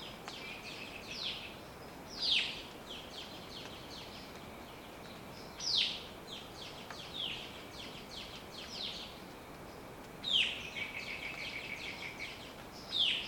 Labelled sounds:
White-capped Tanager (Sericossypha albocristata)